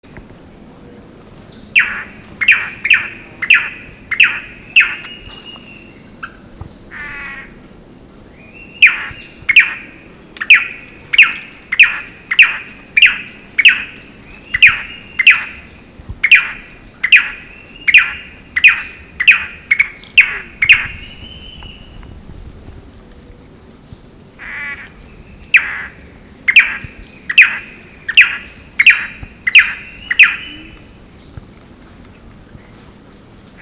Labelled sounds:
Blue Manakin (Chiroxiphia caudata)
- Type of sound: call
- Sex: male
- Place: Poço Preto trail, Iguaçu NP, Parana state, Brazil
- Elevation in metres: 220
- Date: 2022-07-03 09:56